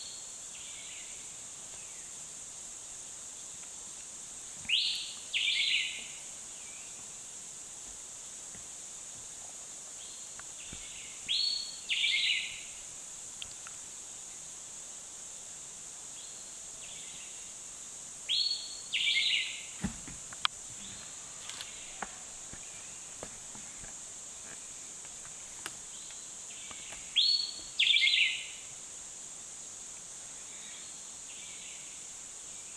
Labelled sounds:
Sombre Greenbul (Andropadus importunus)
- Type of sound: call